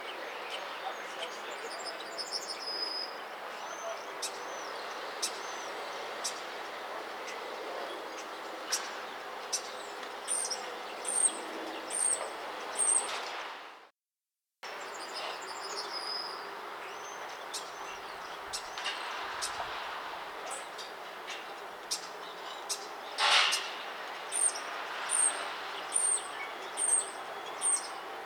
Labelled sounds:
Common Starling (Sturnus vulgaris)
- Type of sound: song
- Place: Innsbruck, Austria
- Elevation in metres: 600
- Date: 2014-04-02 13:00
- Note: mimicking a yellowhammer